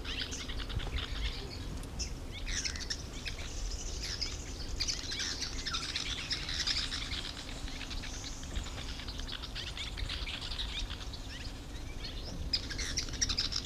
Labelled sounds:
South African Cliff Swallow (Petrochelidon spilodera)